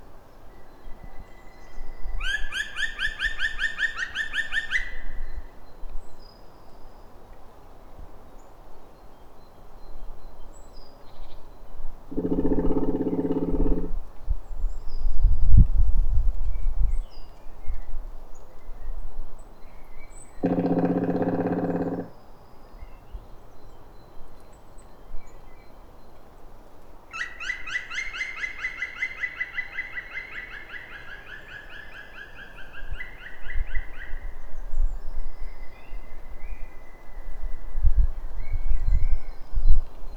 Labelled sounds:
Black Woodpecker (Dryocopus martius)
- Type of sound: call, drumming
- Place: Oberhavel (near Birkenwerder), Brandenburg, Germany
- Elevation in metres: 40
- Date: 2021-02-18 16:00